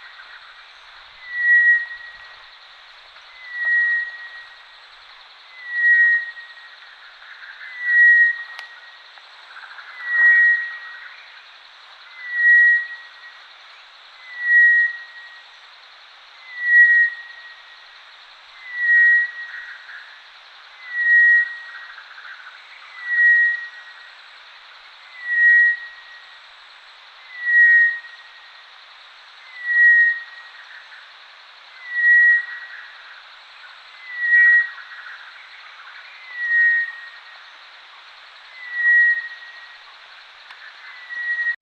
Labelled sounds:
East Coast Boubou (Laniarius sublacteus)
- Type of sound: song